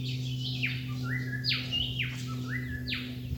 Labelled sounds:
Mangrove Golden Whistler (Pachycephala melanura)
- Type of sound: song
- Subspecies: robusta
- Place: Lee Point, Darwin Municipality, Northern Territory, Australia
- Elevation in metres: 10
- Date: 2024-04-05 08:27